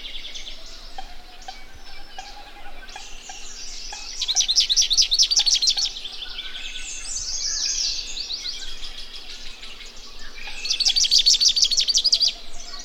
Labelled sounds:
American Goldfinch (Spinus tristis)
- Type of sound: song